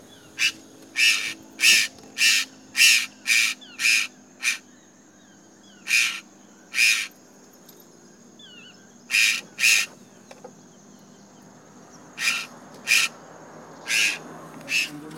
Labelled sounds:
White-throated Magpie-Jay (Calocitta formosa)
- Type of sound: call
- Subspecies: pompata
- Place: Bagaces, Guanacaste Province, Costa Rica
- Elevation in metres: 500
- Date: 2019-07-16 15:00
- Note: Same bird as in XC489500, but both recordings were actually made some distance from Heliconias lodge, and note corrected date and time